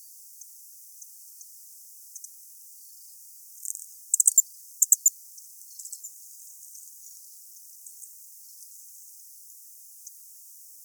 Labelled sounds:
Broad-billed Hummingbird (Cynanthus latirostris)
- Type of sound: call
- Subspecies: magicus
- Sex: male
- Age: adult
- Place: Paredones, Ahome, Sinaloa, Mexico
- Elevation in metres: 0
- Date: 2020-07-06 07:00